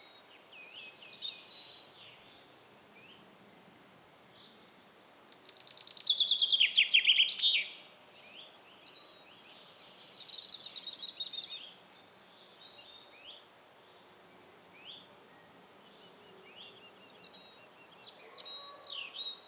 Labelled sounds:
Common Chaffinch (Fringilla coelebs)
- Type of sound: song